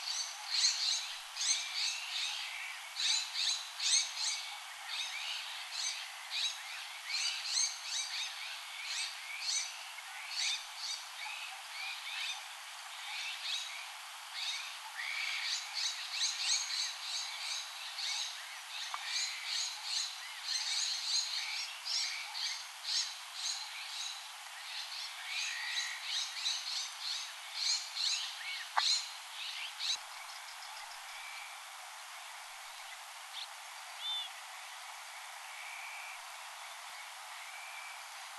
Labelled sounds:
Iberian Magpie (Cyanopica cooki)
- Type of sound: call
- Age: adult
- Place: Vega de Granada (near Parque del Cubillas), Granada, Andalucía, Spain
- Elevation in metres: 650
- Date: 2022-07-28 11:26